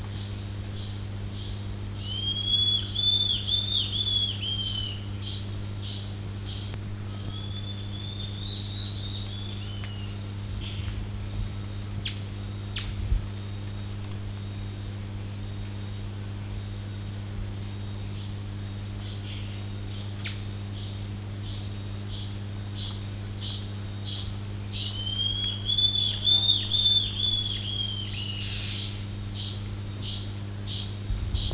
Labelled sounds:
Hairy-crested Antbird (Rhegmatorhina melanosticta)
- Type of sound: song
- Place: Pantiacolla Lodge, Madre de Dios, Peru
- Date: 2001-10-08
- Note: Recording (but not sound of interest) edited. two loudsongs. Habitat: Evergreen lowland forest, Terra firme forest. Ref: PC13A041